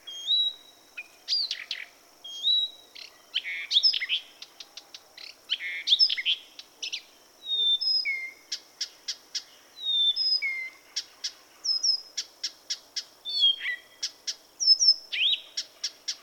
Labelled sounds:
Blyth's Reed Warbler (Acrocephalus dumetorum)